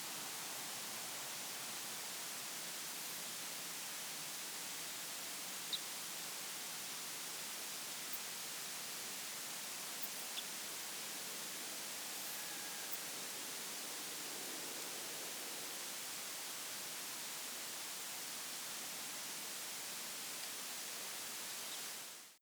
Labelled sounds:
Ortolan Bunting (Emberiza hortulana)
- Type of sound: nocturnal flight call